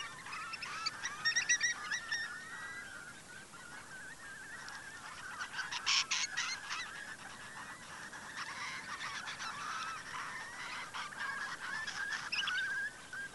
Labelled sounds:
Eurasian Whimbrel (Numenius phaeopus)
- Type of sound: chatter